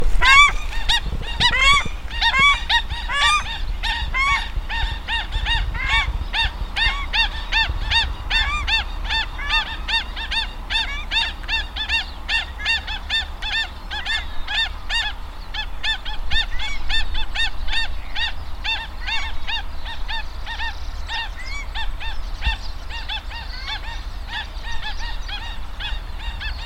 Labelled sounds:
Paradise Shelduck (Tadorna variegata)
- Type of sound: alarm call, flight call
- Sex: female
- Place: Omarama, Waitaki District, Canterbury, New Zealand
- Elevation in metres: 400
- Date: 2018-01-22 07:00